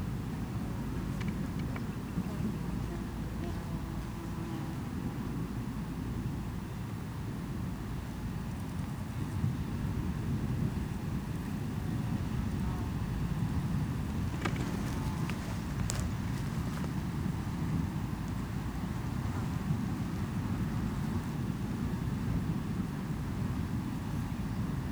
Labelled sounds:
Italian Dune Grasshopper (Omocestus uvarovi)
- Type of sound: calling song